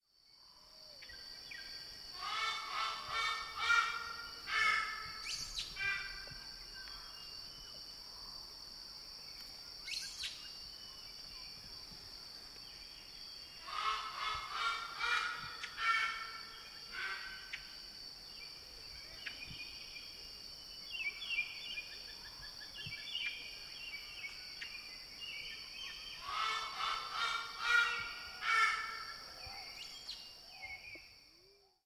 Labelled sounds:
Black-billed Brushturkey (Talegalla fuscirostris)
- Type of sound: call
- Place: Central Province, Papua New Guinea
- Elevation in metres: 750
- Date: 2017-08-17 06:30
- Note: Calling after dawn from picnic area at Varirata. Not seen